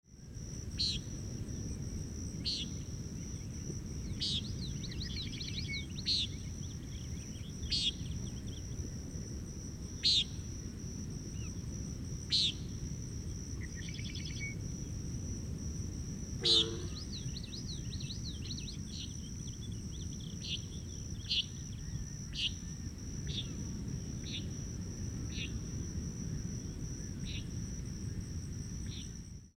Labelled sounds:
Common Nighthawk (Chordeiles minor)
- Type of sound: boom, flight call
- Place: Marshallberg, Carteret County, North Carolina, United States
- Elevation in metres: 0
- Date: 2019-06-23 08:00